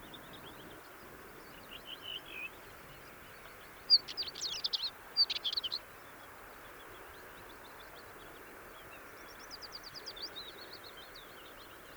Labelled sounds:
Northern Wheatear (Oenanthe oenanthe)